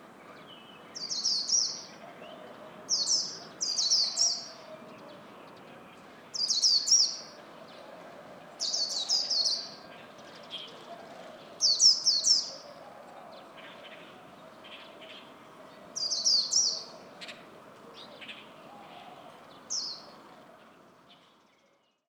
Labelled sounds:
Swinhoe's White-eye (Zosterops simplex)
- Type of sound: song